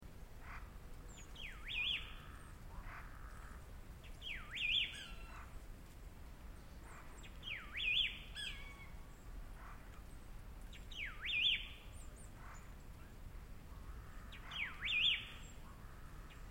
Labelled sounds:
Variegated Laughingthrush (Trochalopteron variegatum)
- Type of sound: call, song
- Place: Sarahan, Shimla, Himachal Pradesh, India
- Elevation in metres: 2200
- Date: 2012-12-13 14:30
- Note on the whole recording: Weather cold and with a little snow fall. A few birds were spotted in a bush, less than 1m from ground. The distance from microphone was more than 3m